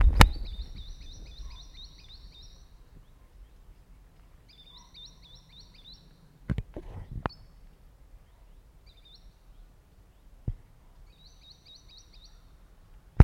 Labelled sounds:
Green Sandpiper (Tringa ochropus)
- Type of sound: call, flight call
- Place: Gmina Milicz, Milicz County, Lower Silesian Voivodeship, Poland
- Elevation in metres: 110
- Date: 2019-08-14 19:30